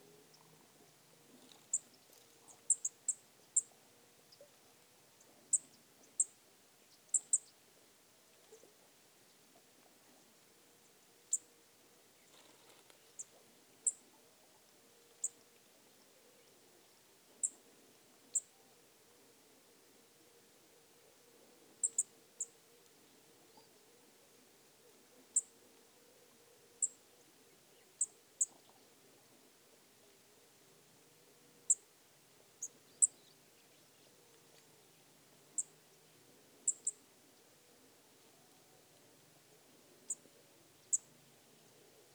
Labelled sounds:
Black-faced Bunting (Emberiza spodocephala)
- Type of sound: call